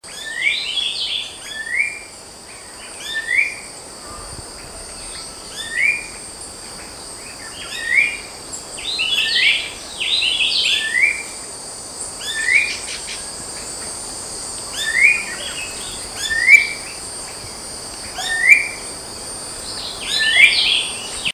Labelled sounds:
White-throated Thrush (Turdus assimilis)
- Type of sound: call
- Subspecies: cnephosus
- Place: La Finca Suiza, Fortuna NP, Chiriqui, Panama., Panama
- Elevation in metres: 1500
- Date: 2010-04-15